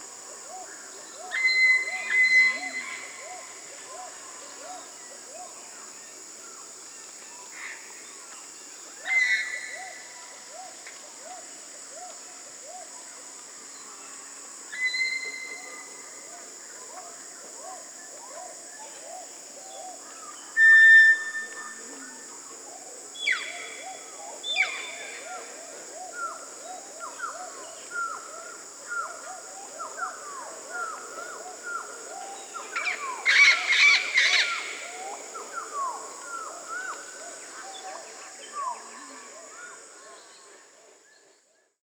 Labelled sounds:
Eclectus Parrot (Eclectus roratus)
- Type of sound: call